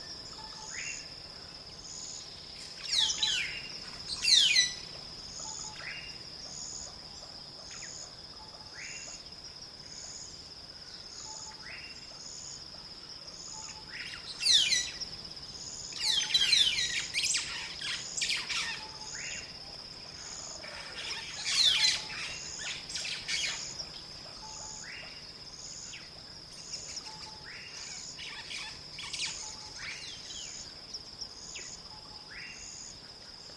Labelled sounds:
White-headed Buffalo Weaver (Dinemellia dinemelli)
- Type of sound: song
- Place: Buffalo Springs and Samburu Reserves, Isiolo, Kenya
- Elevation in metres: 850
- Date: 2015-04-04 07:00